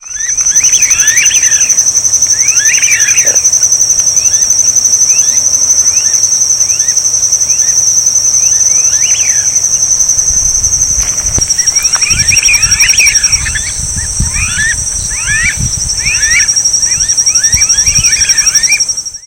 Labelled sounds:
Chiloe Wigeon (Anas sibilatrix)
- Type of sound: call
- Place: Laguna del Diario, Maldonado, Uruguay
- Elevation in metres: 5
- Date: 2014-12-14 09:00
- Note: male call near the lagoon. in a flock with 27 individuals